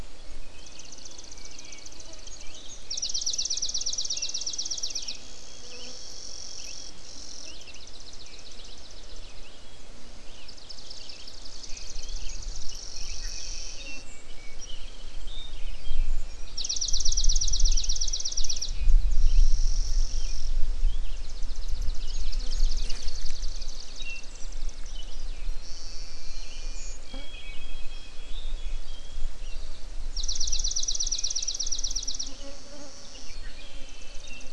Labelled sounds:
Swamp Sparrow (Melospiza georgiana)
- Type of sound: song
- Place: Bjorkdale No. 426 (near Porcupine Plain), Division No. 14, Saskatchewan, Canada
- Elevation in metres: 480
- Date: 2018-06-24 04:07
- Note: At Marshbird Monitoring Program site POR - 1. Longer recording available from recordist